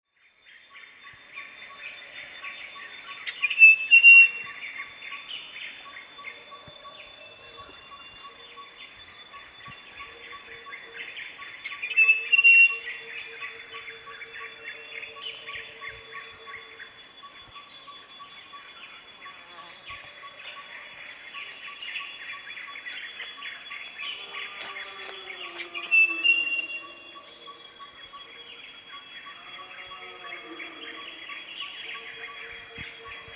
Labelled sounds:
Scaly-breasted Illadopsis (Illadopsis albipectus)
- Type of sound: song
- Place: Main Road, Kakamega Forest, Kenya
- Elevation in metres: 1600
- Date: 2018-11-11 08:30